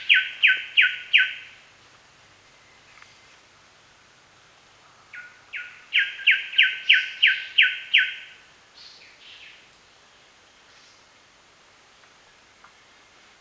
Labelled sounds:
Pin-striped Tit-Babbler (Mixornis gularis)